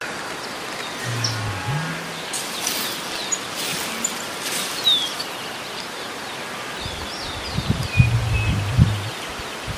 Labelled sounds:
Greater Rhea (Rhea americana)
- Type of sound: song
- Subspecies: intermedia
- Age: adult
- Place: Parque Estadual do Esphinillo Barra do Quaraí, Brazil
- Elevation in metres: 70
- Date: 2021-11-03 16:47